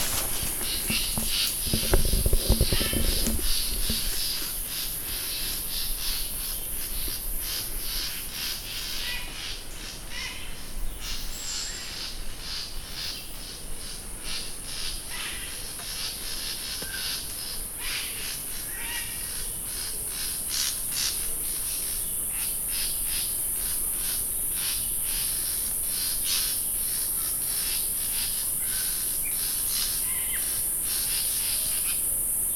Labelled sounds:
Solomons Monarch (Symposiachrus barbatus)
- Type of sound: call, song
- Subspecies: barbatus
- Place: near Lake Billy Mitchell, Autonomous Region of Bougainville, Papua New Guinea
- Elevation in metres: 950
- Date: 2014-06-04 16:30
- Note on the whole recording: Several different vocalizations. This species was scarce everywhere during my 30 days of fieldwork. I found it several times near this locality